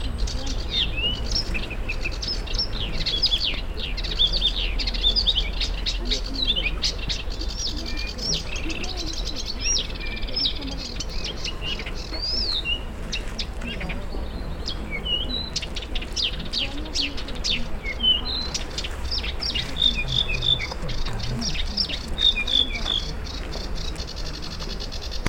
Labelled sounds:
Blyth's Reed Warbler (Acrocephalus dumetorum)
- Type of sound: song